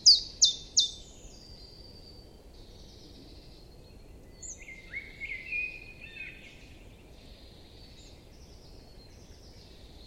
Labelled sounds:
Common Chiffchaff (Phylloscopus collybita)
- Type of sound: song